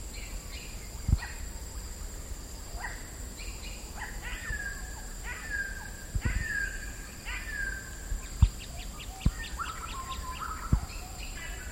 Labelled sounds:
Spangled Kookaburra (Dacelo tyro)